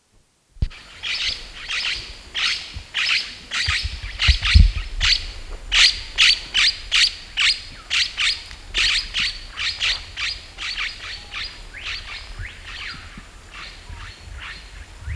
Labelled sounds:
Blue-headed Parrot (Pionus menstruus)
- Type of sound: call
- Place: Bolivia Noel Kempff Mercado National Park, El Ecanto, Bolivia
- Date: 2002-10-30 14:30